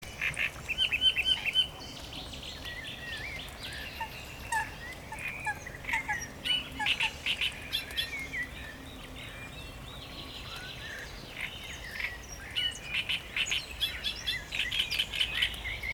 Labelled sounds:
Great Reed Warbler (Acrocephalus arundinaceus)
- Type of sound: song
- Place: Fano, Provincia di Pesaro e Urbino, Marche, Italy
- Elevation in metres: 20
- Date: 2017-05-06 15:00